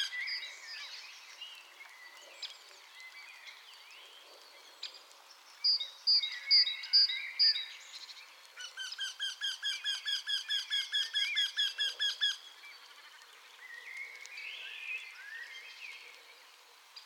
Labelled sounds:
Eurasian Wryneck (Jynx torquilla)
- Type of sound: song